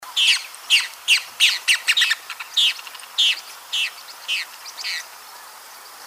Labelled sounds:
Caatinga Cacholote (Pseudoseisura cristata)
- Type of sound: song?
- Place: Canudos, Bahia, Brazil
- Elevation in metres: 440
- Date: 2011-08-02